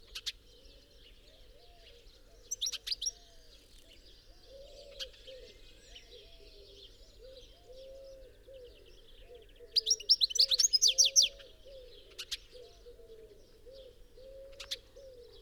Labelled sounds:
European Goldfinch (Carduelis carduelis)
- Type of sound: song
- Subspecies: carduelis
- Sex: male
- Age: adult
- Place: Ryedale District (near Helperthorpe), North Yorkshire, England, United Kingdom
- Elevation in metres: 80
- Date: 2020-05-30 06:02